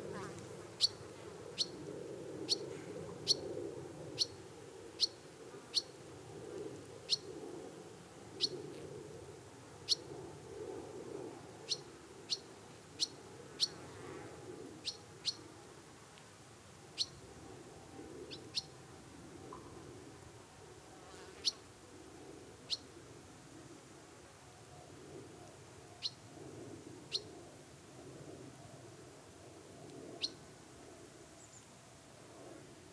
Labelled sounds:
Barn Swallow (Hirundo rustica)